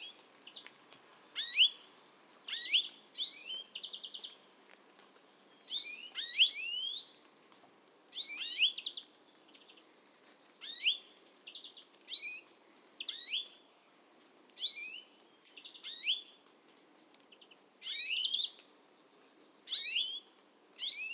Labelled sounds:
European Greenfinch (Chloris chloris)